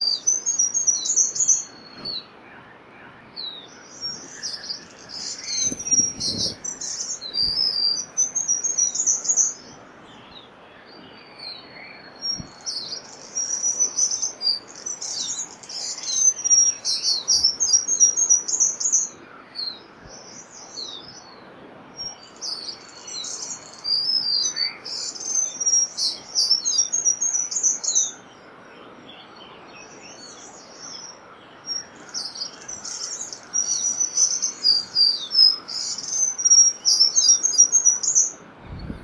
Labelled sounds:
White-gorgeted Flycatcher (Anthipes monileger)
- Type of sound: song
- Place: Between Udayak Pass & Hayuliang, Arunachal Pradesh, India
- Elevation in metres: 700
- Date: 2015-05-02 08:00